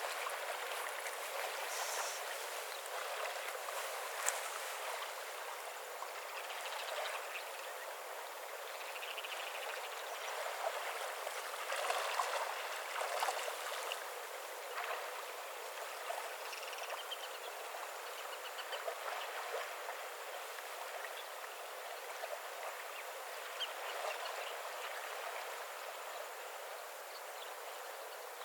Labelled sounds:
Ruddy Turnstone (Arenaria interpres)
- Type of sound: call